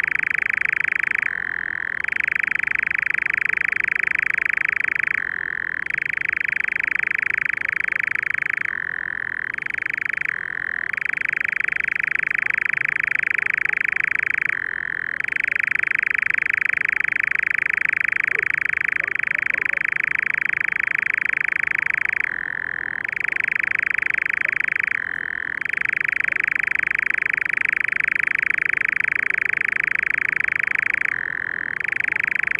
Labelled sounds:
European Nightjar (Caprimulgus europaeus)
- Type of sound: song